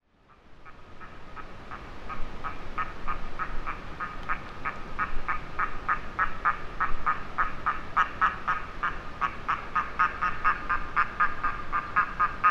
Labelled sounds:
Red-throated Loon (Gavia stellata)
- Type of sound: flight call
- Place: Repovesi National Park, Kouvola, Kymenlaakso, Finland
- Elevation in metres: 90
- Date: 2022-08-17 04:50